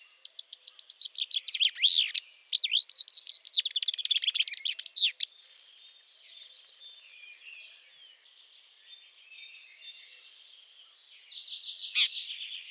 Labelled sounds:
Red-backed Shrike (Lanius collurio)